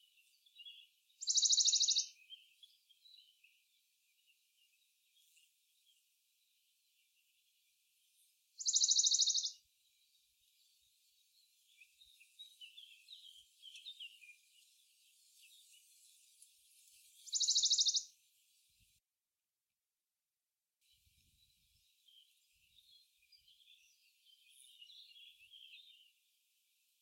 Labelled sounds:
Western Bonelli's Warbler (Phylloscopus bonelli)
- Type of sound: song